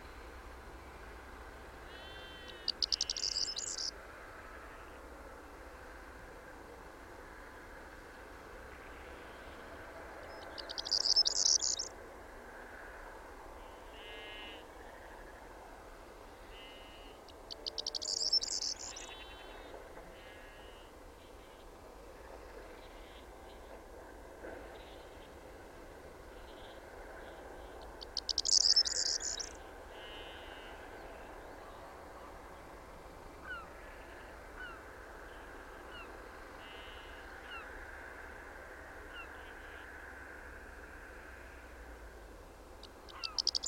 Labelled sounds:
Corn Bunting (Emberiza calandra)
- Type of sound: song